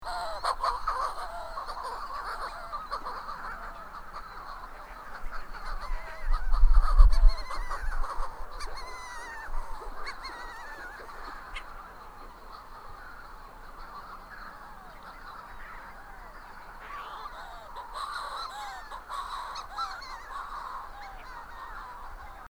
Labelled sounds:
Manx Shearwater (Puffinus puffinus)
- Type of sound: flight call
- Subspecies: puffinus
- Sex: female, male
- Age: adult
- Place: Aberdaron, Gwynedd, Wales, United Kingdom
- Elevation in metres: 20
- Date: 2022-07-06 00:30
- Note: Flight calls from birds above breeding colony; the 'higher pitched' calls are made by males; birds began calling about midnight